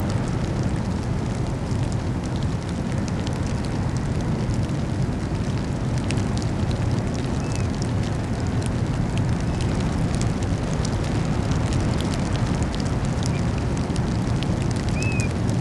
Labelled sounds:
European Golden Plover (Pluvialis apricaria)
- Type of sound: nocturnal flight call
- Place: Tory Island, County Donegal, County Donegal, Ireland
- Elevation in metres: 10
- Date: 2021-09-18 03:30